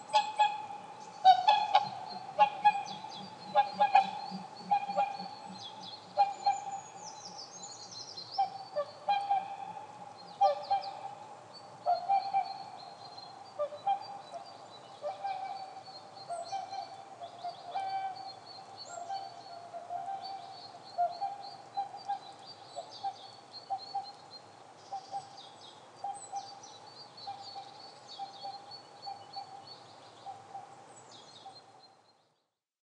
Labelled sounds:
Whooper Swan (Cygnus cygnus)